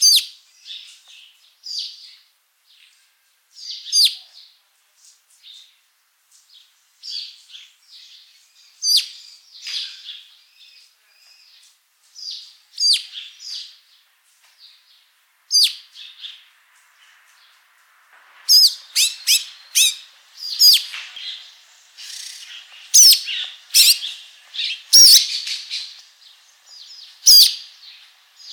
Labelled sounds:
Rock Sparrow (Petronia petronia)
- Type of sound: call
- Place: Saint-Pons-de-Mauchiens, Hérault, Languedoc-Roussillon Midi-Pyrénées, France
- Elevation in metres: 120
- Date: 2017-04-11 19:00